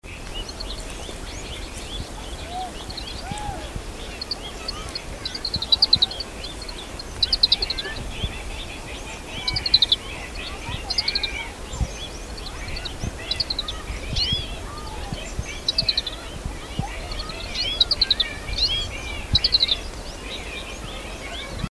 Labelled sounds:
Yellow-breasted Greenfinch (Chloris spinoides)
- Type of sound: call
- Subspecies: spinoides
- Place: Jungle Lore Birding Lodge, Pangot, Uttarakhand, India
- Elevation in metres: 2200
- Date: 2011-03-02
- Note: 5-7 birds in tall grass next to a gorge